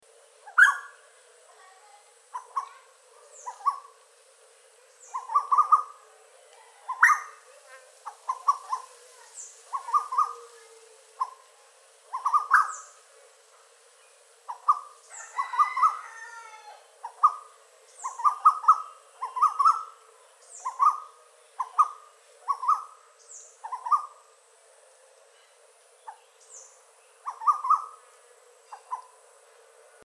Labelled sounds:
Asian Koel (Eudynamys scolopaceus)
- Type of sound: call, song
- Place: Aldona, North Goa, Goa, India
- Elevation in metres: 0
- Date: 2012-10-06 16:25